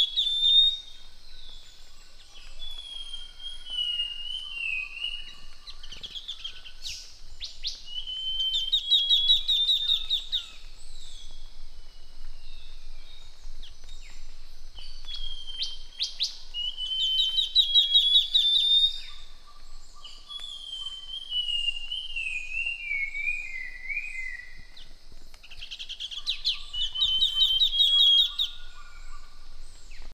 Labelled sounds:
Scaly-crowned Babbler (Malacopteron cinereum)